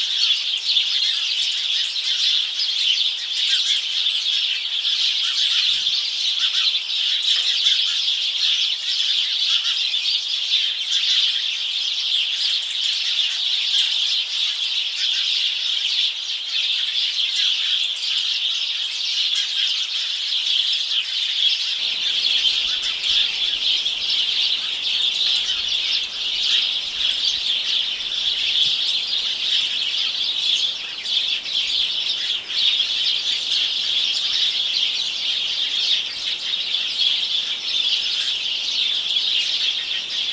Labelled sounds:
House Sparrow (Passer domesticus)
- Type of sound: call